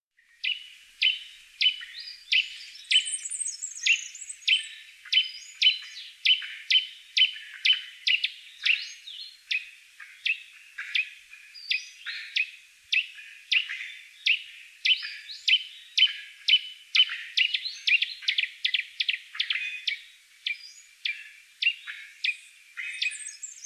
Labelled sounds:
Common Bush Tanager (Chlorospingus flavopectus)
- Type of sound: dawn song
- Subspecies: cinereocephalus
- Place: Villa Rica-Oxapampa road, Pasco, Peru
- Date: 2008-08-03 06:00
- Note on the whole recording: ID certainty 100%. (Archiv. tape 536 side A track 66 seq. A)